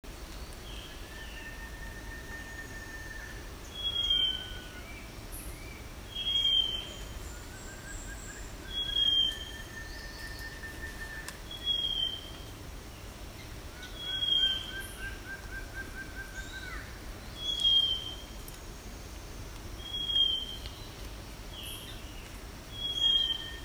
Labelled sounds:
Tawny-crowned Greenlet (Tunchiornis ochraceiceps)
- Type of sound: song
- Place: Centro de Investigación y Conservación de Río Los Amigos (CICRA), Peru
- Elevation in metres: 260
- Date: 2018-08-11 07:30